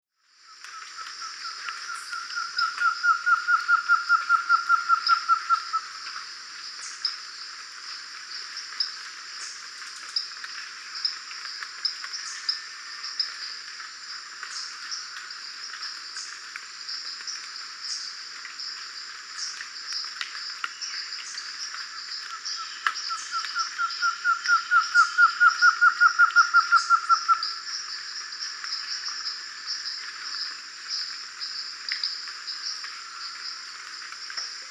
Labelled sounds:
Baird's Trogon (Trogon bairdii)
- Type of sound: song
- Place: Esquinas lodge, Piedras Blancas NP, Puntarenas, Costa Rica
- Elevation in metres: 100
- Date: 2010-03-21 06:00
- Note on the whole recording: (Background: Blue-black Grosbeak)